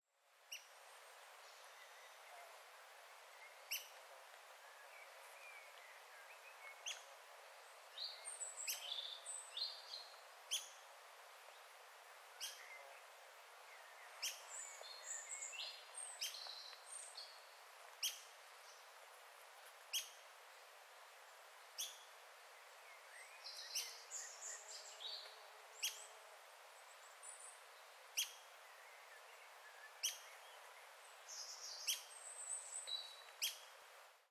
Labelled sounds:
Great Spotted Woodpecker (Dendrocopos major)
- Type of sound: call
- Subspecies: poelzami
- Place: Mastail, Lerik, Ardabil Province, Azerbaijan
- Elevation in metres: 1200
- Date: 2019-05-24 14:00